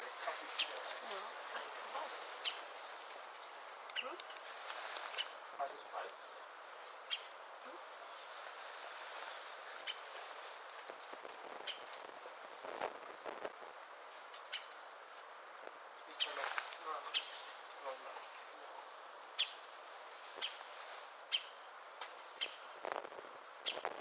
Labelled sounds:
Syrian Woodpecker (Dendrocopos syriacus)
- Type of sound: call
- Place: Kronach, Oberfranken, Bayern, Germany
- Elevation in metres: 300
- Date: 2016-01-30 10:00